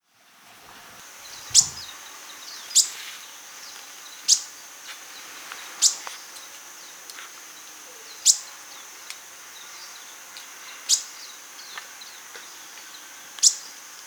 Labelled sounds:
Mrs. Gould's Sunbird (Aethopyga gouldiae)
- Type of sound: call
- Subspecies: dabryii
- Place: Chiang Rai HRDI, Huai Chomphu, Mueang Chiang Rai District, Chiang Rai, Thailand
- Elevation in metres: 1530
- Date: 2023-12-25 13:14